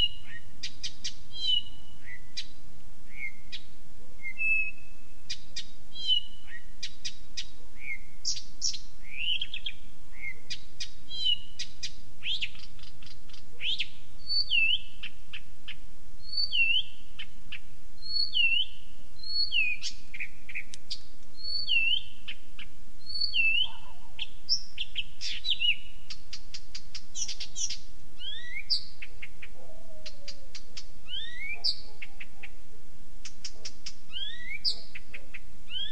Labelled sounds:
Blyth's Reed Warbler (Acrocephalus dumetorum)
- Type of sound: song